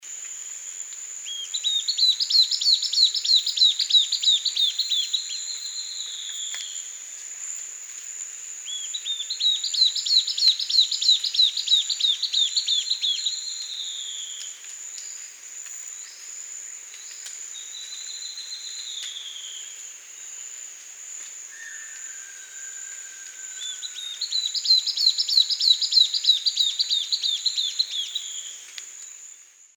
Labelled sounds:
Spot-backed Antbird (Hylophylax naevius)
- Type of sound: song
- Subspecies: ochraceus
- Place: Pousada Thaimaçu. Rio São Benedito, Brazil
- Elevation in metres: 250
- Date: 2003-04-09 06:11
- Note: Waterlogged area around a stream in terra firme forest